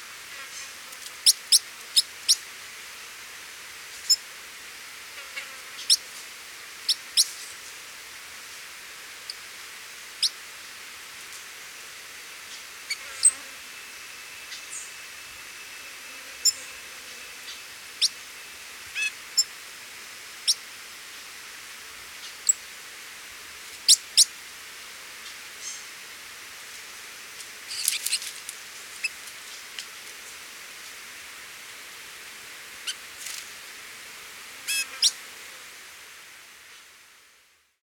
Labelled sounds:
Orange-bellied Euphonia (Euphonia xanthogaster)
- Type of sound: call